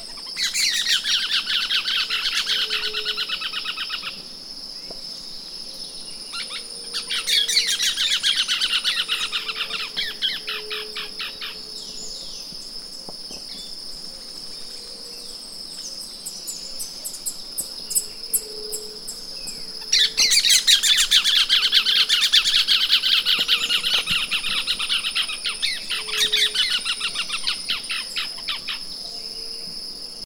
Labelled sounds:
Rusty-backed Spinetail (Cranioleuca vulpina)